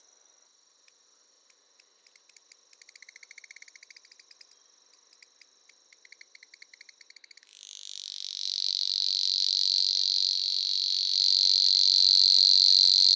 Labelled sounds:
Savi's Warbler (Locustella luscinioides)
- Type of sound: call, song
- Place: Gif-sur-Yvette, Essonne, Île-de-France, France
- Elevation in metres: 70
- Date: 2020-05-30 05:00